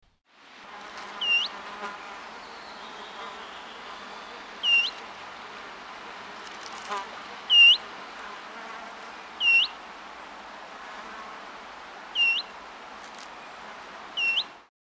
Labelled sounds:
Willow Warbler (Phylloscopus trochilus)
- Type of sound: call
- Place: Kurhila, Asikkala, Finland
- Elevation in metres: 150
- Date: 1994-07-10